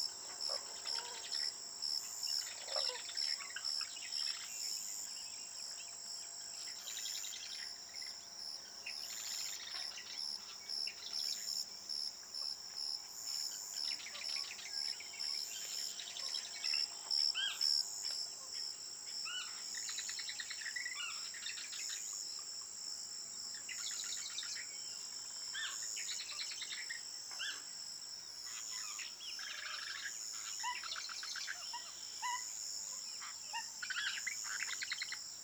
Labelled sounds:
Sora (Porzana carolina)
- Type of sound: call